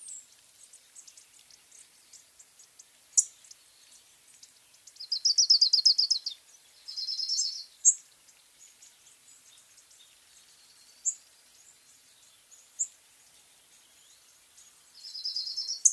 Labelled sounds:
Orange-crowned Warbler (Leiothlypis celata)